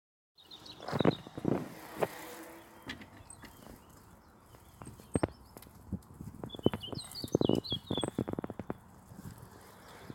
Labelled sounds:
Common Whitethroat (Curruca communis)
- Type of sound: song
- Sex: male
- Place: Braunschweig, Niedersachsen, Germany
- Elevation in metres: 70
- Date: 2020-06-29 08:00
- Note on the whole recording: Song switcher: song contains elements of common whitethroat, blackcap and lesser whitethroat. The bird sang consistently in this way for more than two weeks. I found it on 24 June 2020 and saw and heard it almost every day through 9 July 2020